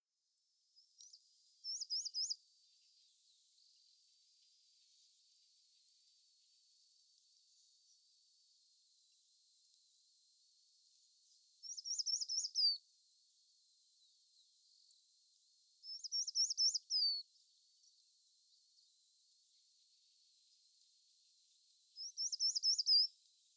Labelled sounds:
Plumbeous Sierra Finch (Geospizopsis unicolor)
- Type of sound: call
- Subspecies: unicolor
- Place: Las Cascaras, Valle Rio Yeso, Región Metropolitana, Chile
- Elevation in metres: 2500
- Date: 2017-11-18 11:30
- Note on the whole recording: I identified these calls as a contact call because the bird only sang it when it felt uncomfortable with me. In other way, I could identified as a song